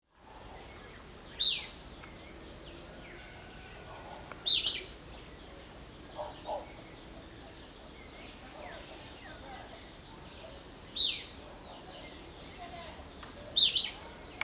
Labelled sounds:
Euler's Flycatcher (Lathrotriccus euleri)
- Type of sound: call
- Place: Pontal do Paraná, Paraná, Brazil
- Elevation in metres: 10
- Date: 2016-10-22 09:30